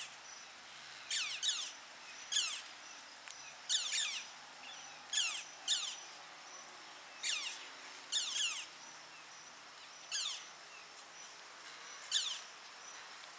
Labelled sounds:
Northern Flicker (Colaptes auratus)